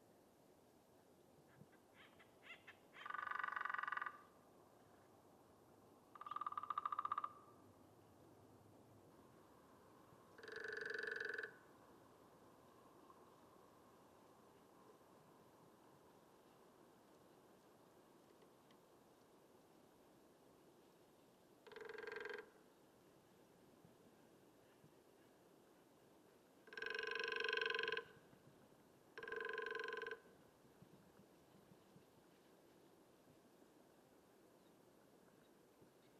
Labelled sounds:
Arizona Woodpecker (Leuconotopicus arizonae)
- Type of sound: drumming